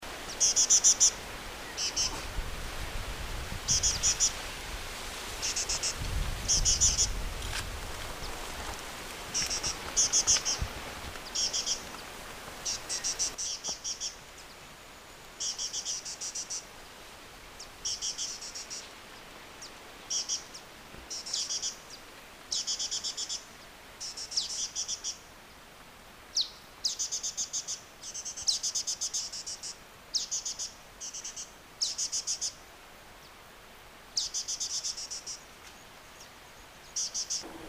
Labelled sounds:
Rufescent Prinia (Prinia rufescens)
- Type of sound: call
- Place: Andong Bor Community Forest, Oddar Meanchey Province, Cambodia
- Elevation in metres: 60
- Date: 2010-11-07 07:00